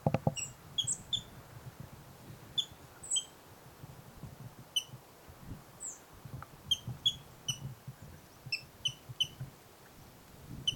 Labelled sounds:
Water Rail (Rallus aquaticus)
- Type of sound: call
- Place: Kerbrad, Ouessant, France
- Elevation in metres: 20
- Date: 2021-10-11 09:00